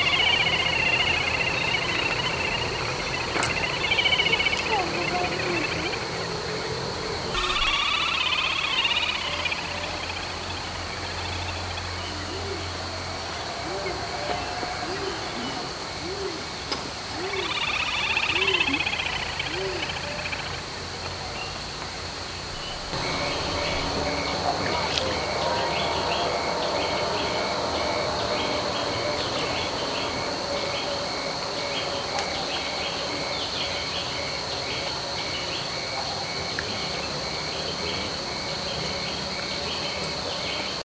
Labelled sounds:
Tricolored Grebe (Tachybaptus tricolor)
- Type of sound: call